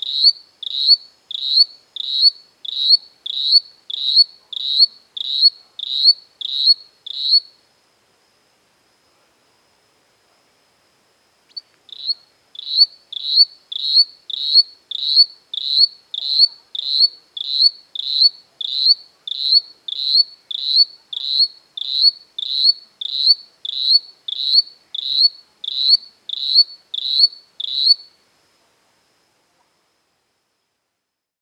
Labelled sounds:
Dalat Bush Warbler (Locustella idonea)
- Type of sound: song